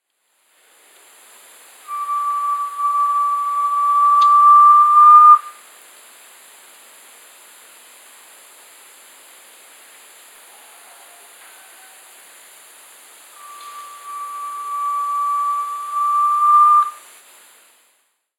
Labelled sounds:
Black-crowned Pitta (Erythropitta ussheri)
- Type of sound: song
- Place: Lower Kinabatangan River, Sabah, Borneo, Malaysia
- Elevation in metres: 20
- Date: 2015-07-22 09:30